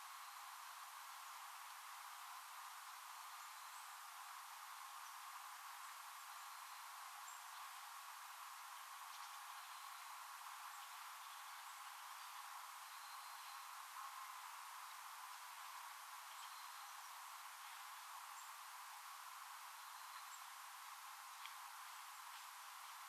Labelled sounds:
Eurasian Blue Tit (Cyanistes caeruleus)
- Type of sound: alarm